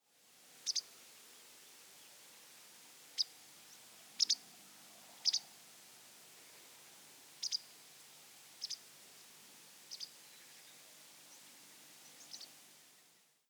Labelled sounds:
White Wagtail (Motacilla alba)
- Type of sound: flight call
- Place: Payra-sur-l'Hers, Aude, Occitanie, France
- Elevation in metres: 260
- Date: 2019-10-24 10:30